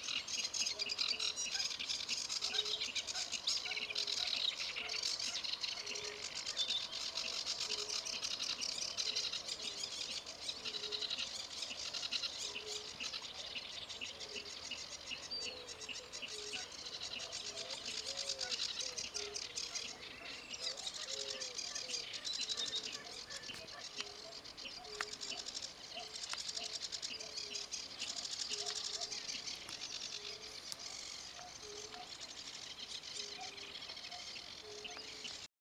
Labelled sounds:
Sedge Warbler (Acrocephalus schoenobaenus)
- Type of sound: song